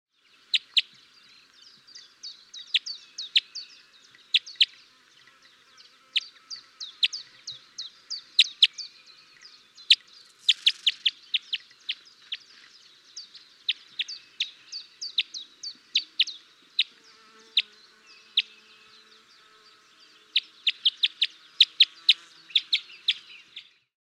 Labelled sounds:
Red Crossbill (Loxia curvirostra)
- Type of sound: call
- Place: Le Dévoluy, Hautes-Alpes, Provence-Alpes-Côte d'Azur, France
- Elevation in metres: 1000
- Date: 2011-05-17